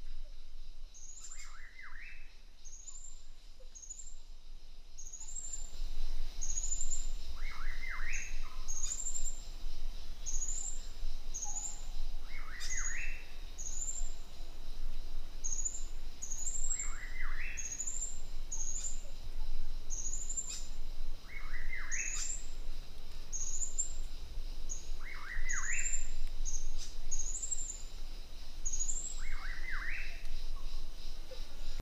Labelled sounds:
Black-throated Sunbird (Aethopyga saturata)
- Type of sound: call